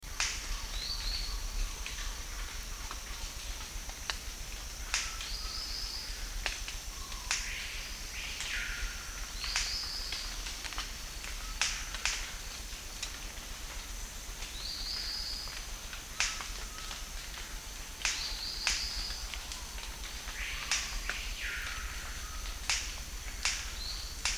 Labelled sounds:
Scaled Ground Cuckoo (Neomorphus squamiger)
- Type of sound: bill-snapping
- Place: Cristalino Jungle Lodge, MT, Brazil
- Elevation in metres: 240
- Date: 2004-05-04
- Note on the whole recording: Previously published on AVoCet as AV10088. Certainty: 100%. ID determined by: not seen; matches XC cuts. GPS: Google Earth. Habitat: fairly open area of forest